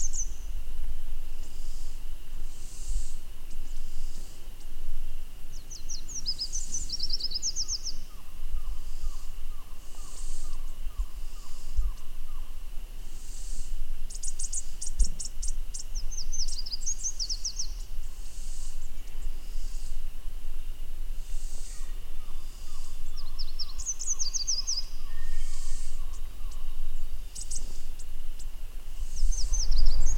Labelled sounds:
Red Warbler (Cardellina rubra)
- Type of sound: song
- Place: La Cumbre, Cerro San Felipe, Oaxaca, Mexico
- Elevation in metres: 2700
- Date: 2007-05-29 07:30